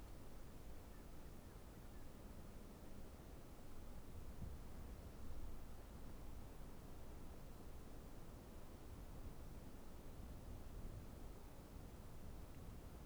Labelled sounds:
Fuegian Snipe (Gallinago stricklandii)
- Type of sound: nocturnal flight call